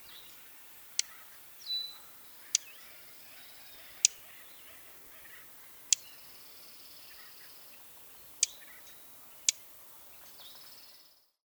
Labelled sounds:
Dark-eyed Junco (Junco hyemalis)
- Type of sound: call